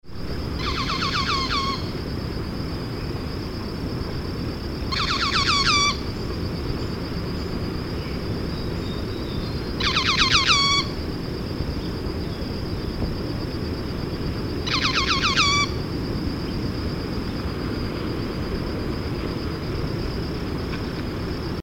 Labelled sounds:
Boat-billed Flycatcher (Megarynchus pitangua)
- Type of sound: song
- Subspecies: chrysogaster
- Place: Guayas: Cerro Blanco, Ecuador
- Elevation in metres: 300
- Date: 1992-07-26 07:35